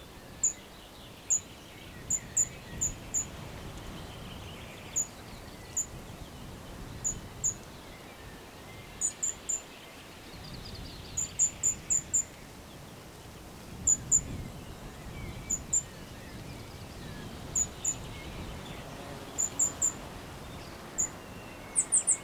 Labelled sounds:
Goldcrest (Regulus regulus)